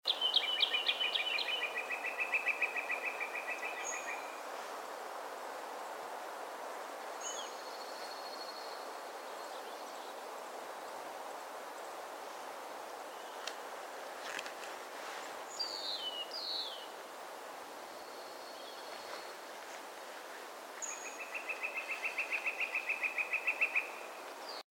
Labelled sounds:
Northern Flicker (Colaptes auratus)
- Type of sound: song
- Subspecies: martirensis
- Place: La Corona Arriba, Sierra San Pedro Martir, Baja California, Mexico
- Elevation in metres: 2400
- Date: 2001-06-15 08:25
- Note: subspecies by Grinnell; otherwise collaris